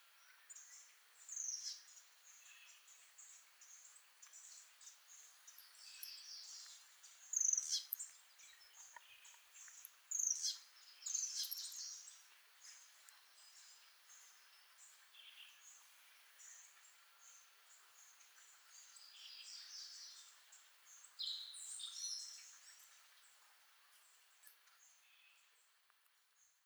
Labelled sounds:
Rufous-browed Wren (Troglodytes rufociliatus)